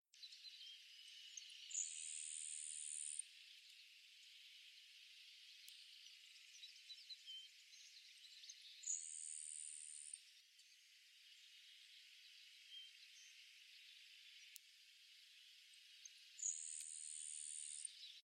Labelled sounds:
Grasshopper Sparrow (Ammodramus savannarum)
- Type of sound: song
- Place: Franklin Township, Somerset County, New Jersey, United States
- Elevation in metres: 30
- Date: 2016-06-22 09:00